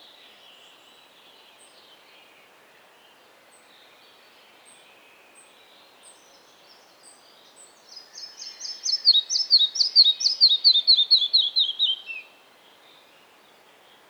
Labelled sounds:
Red-breasted Flycatcher (Ficedula parva)
- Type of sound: song